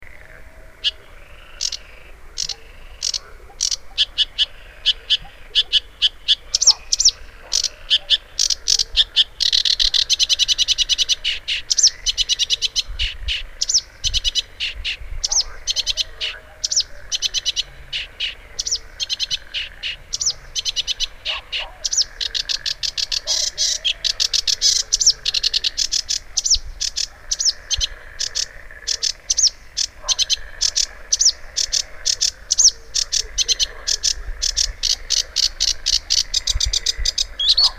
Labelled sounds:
Sedge Warbler (Acrocephalus schoenobaenus)
- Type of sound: song
- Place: Garbatówka Marshes, Poland
- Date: 2012-04-01 00:20